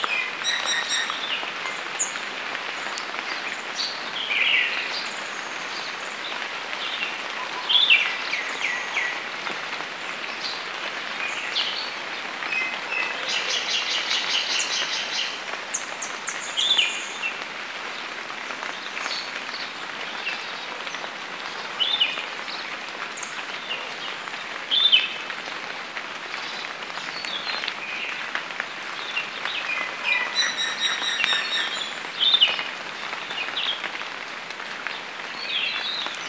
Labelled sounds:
Common Myna (Acridotheres tristis)